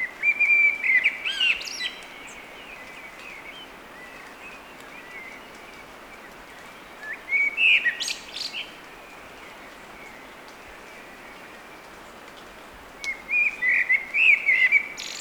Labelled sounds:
Common Blackbird (Turdus merula)
- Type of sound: song